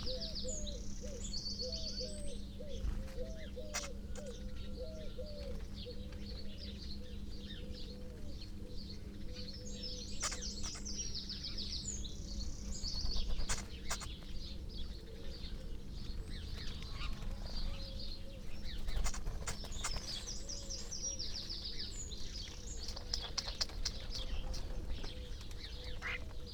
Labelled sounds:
Common Starling (Sturnus vulgaris)